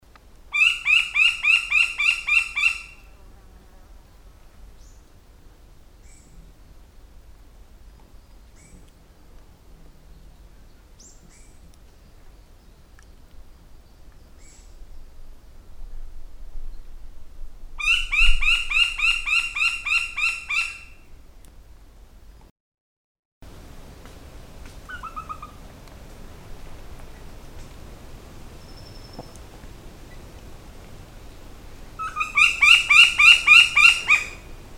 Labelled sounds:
Helmeted Woodpecker (Celeus galeatus)
- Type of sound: call, song
- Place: Parque do Zizo, Sao Paulo State, Brazil
- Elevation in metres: 700
- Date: 2012-05-23 16:00